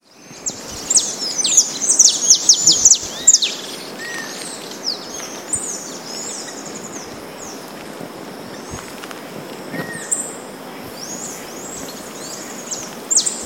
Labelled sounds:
Saffron Finch (Sicalis flaveola)
- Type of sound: song
- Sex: male
- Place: Hotel Donati, Itatiaia NP, Rio de Janeiro state, Brazil
- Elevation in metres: 950
- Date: 2014-01-09 09:00